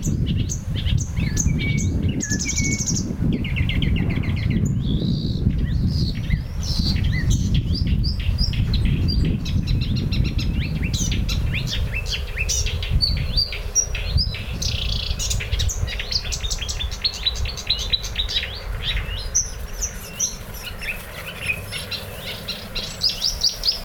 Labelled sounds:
Marsh Warbler (Acrocephalus palustris)
- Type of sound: song